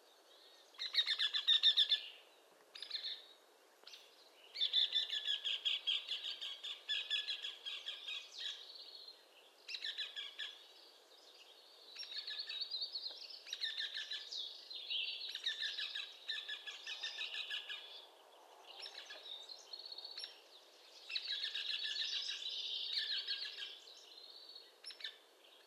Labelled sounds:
Hairy Woodpecker (Leuconotopicus villosus)
- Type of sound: alarm call